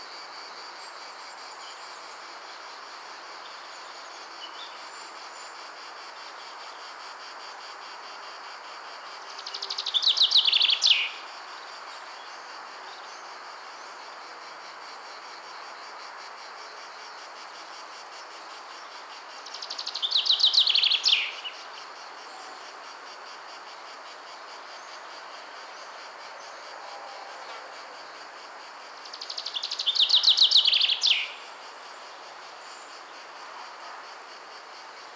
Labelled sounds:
Common Chaffinch (Fringilla coelebs)
- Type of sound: song